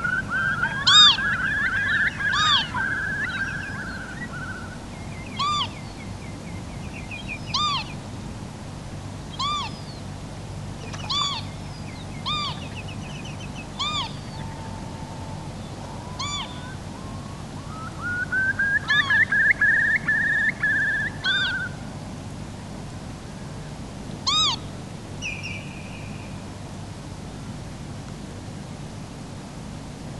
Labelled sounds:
Northern Lapwing (Vanellus vanellus)
- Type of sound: nocturnal flight call